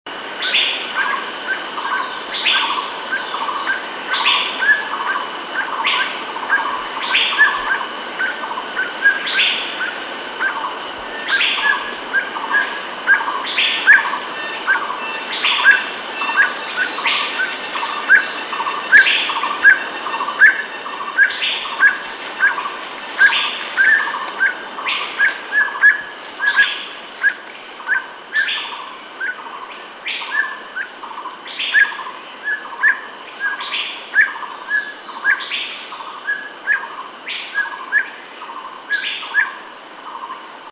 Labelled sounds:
Bar-backed Partridge (Arborophila brunneopectus)
- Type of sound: call
- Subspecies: brunneopectus
- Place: Bung Lakatu, Thung Yai East Wildlife Sanctuary, Umphang District, Tak, Thailand
- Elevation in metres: 800
- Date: 1988-04-02 13:30
- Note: Three or four birds feeding in leaf-litter in a dry gully, dry evergreen forest